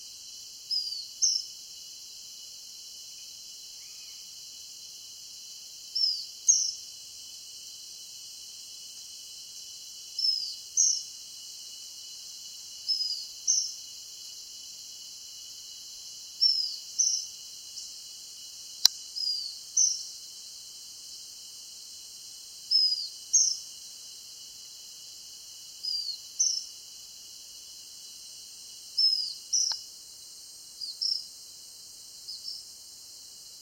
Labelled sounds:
Ruddy-tailed Flycatcher (Terenotriccus erythrurus)
- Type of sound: song
- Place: Estrada do Portão, Parque Nacional do Viruá, Caracaraí, Roraima, Brazil
- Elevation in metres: 90
- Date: 2013-01-17 10:00